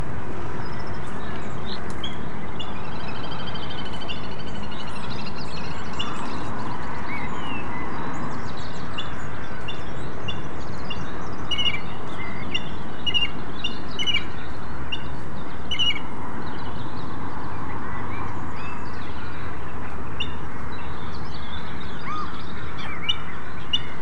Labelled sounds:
Little Grebe (Tachybaptus ruficollis)
- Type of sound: call
- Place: Cuskinny Marsh, Cobh, Ireland
- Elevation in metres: 0
- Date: 2021-03-16 3:00